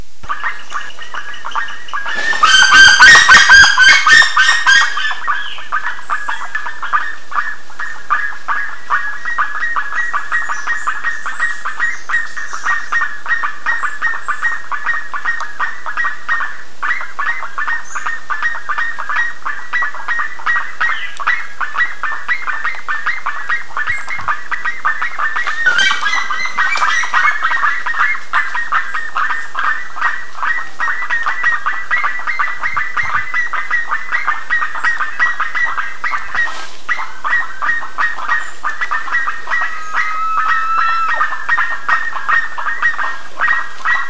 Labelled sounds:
Cauca Guan (Penelope perspicax)
- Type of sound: alarm call
- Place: Parque Regional Barbas-Bremen, Filandia, Quindio. Sector Bremen-La Popa, Colombia
- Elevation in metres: 1900
- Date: 2008-02-06 11:50
- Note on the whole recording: OHM23A 0744. Cuatro individuos en el suelo ahuyentados por presencia del observador hacia arboles en el borde del bosque